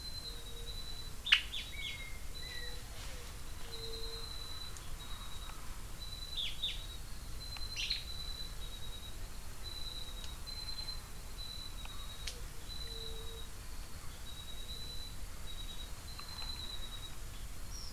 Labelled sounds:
Rusty-fronted Tody-Flycatcher (Poecilotriccus latirostris)
- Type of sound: call